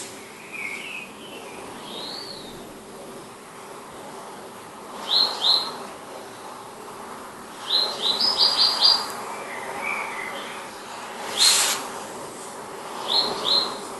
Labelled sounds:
Palestine Sunbird (Cinnyris osea)
- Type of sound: call